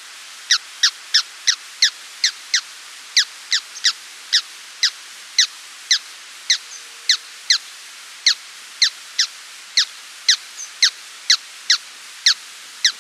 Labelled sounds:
Yellow-chinned Spinetail (Certhiaxis cinnamomeus)